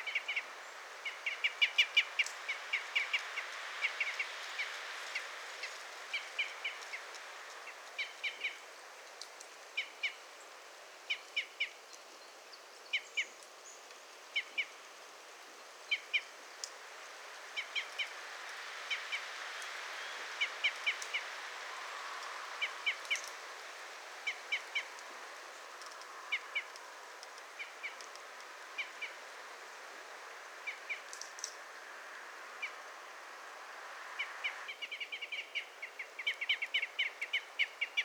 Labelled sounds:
Red Crossbill (Loxia curvirostra)